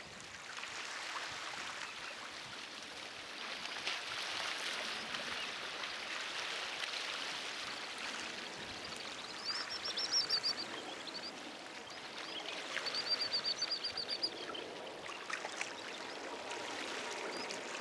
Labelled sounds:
Dunlin (Calidris alpina)
- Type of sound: call
- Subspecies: sakhalina
- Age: adult
- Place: Kasai Rinkai Park, Japan
- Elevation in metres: 10
- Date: 2023-12-27 13:00
- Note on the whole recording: Small flock feeding on rocks with a pair of Common Sandpiper